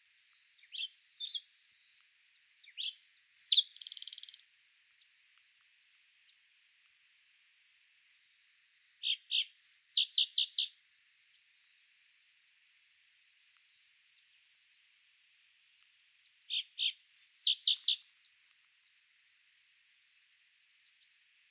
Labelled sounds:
Collared Towhee (Pipilo ocai)
- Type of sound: song